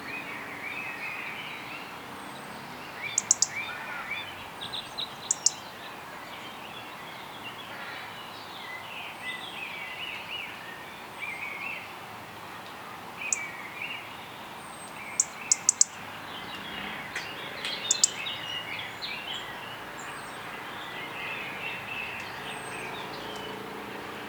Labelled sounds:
European Robin (Erithacus rubecula)
- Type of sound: alarm call
- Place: Gemeinde Schlins (near Schlins), Feldkirch, Vorarlberg, Austria
- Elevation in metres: 550
- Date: 2021-04-11 19:00